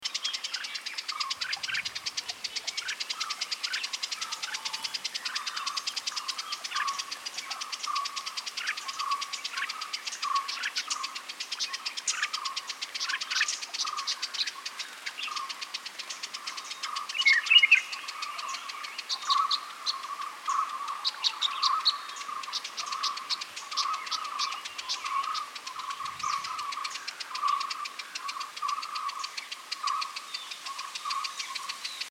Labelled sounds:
Plain Prinia (Prinia inornata)
- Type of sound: call
- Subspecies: franklinii
- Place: above Deshadan Hotel, Munnar, Pallivasal, Idukki, Kerala, India
- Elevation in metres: 1700
- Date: 2016-02-04 07:21